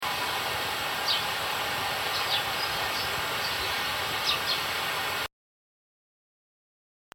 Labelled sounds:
Sri Lanka White-eye (Zosterops ceylonensis)
- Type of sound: call
- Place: Nuwara Eliya, Sri Lanka